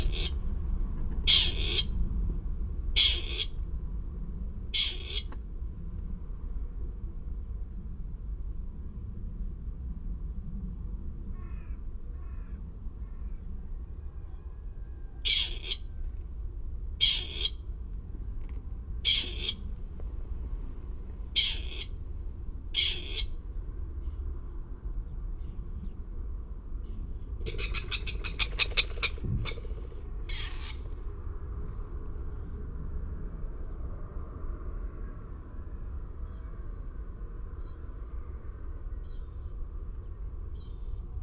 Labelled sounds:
Grey Partridge (Perdix perdix)
- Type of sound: call, flight call
- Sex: male
- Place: Ryedale District (near West Lutton), North Yorkshire, England, United Kingdom
- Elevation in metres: 90
- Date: 2009-01-27 06:30
- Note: Grey partridge ... not filtered ... parabolic